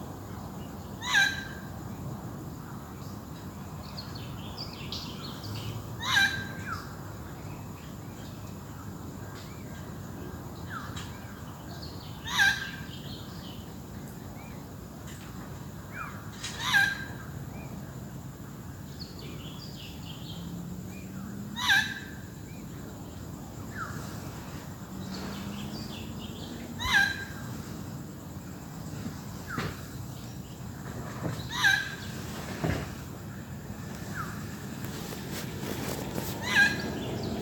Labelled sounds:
Helmeted Friarbird (Philemon buceroides)
- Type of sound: dawn song
- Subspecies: gordoni
- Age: adult
- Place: Nightcliff, Darwin Municipality, Northern Territory, Australia
- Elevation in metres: 10
- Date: 2022-02-22 06:05
- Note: singing from near top of mangroves